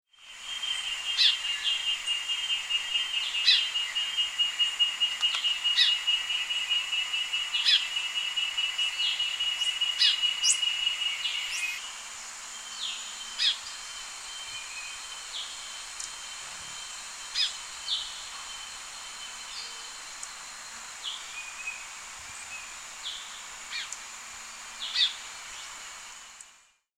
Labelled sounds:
Crimson-backed Tanager (Ramphocelus dimidiatus)
- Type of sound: call
- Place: RNA El Paujil, Santander, Colombia
- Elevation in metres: 310
- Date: 2011-02-03 11:00